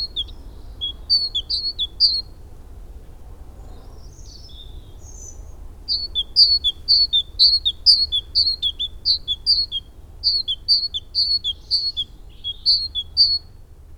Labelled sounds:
Great Tit (Parus major)
- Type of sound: call